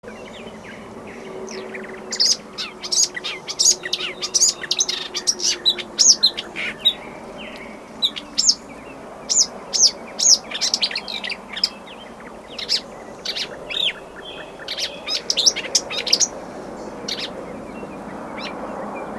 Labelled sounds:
Marsh Warbler (Acrocephalus palustris)
- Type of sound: song
- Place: Poretskiy rayon, Chuvashia, Russian Federation
- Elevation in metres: 80
- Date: 2016-05-17 01:00